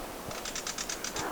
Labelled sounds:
Rubeho Akalat (Sheppardia aurantiithorax)
- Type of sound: call
- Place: Dibililo camp, Mafwemiro forest, Mpwapwa, Dodoma Region, Tanzania
- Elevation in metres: 1972
- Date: 2019-06-10 15:52